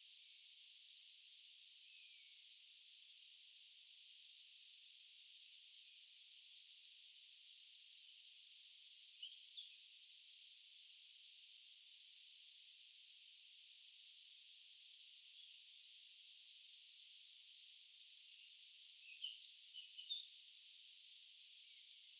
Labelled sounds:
European Robin (Erithacus rubecula)
- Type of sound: call